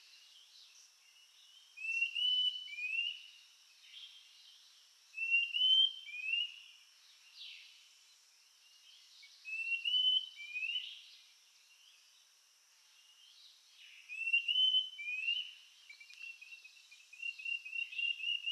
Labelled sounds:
Greater Pewee (Contopus pertinax)